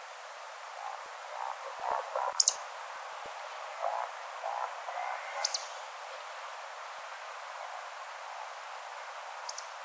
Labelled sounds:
Eurasian Woodcock (Scolopax rusticola)
- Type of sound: flight call
- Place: Drumnadrochit, Highland, Scotland, United Kingdom
- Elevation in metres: 150
- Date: 2016-05-10 22:00